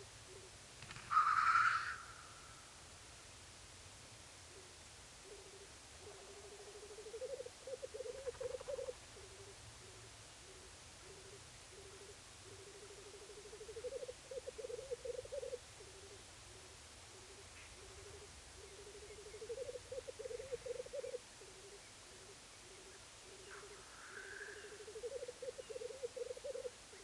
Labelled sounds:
Black Grouse (Lyrurus tetrix)
- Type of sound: song